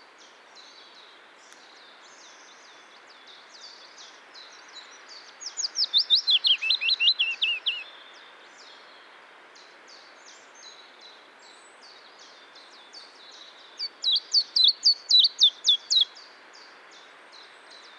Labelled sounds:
Willow Warbler (Phylloscopus trochilus)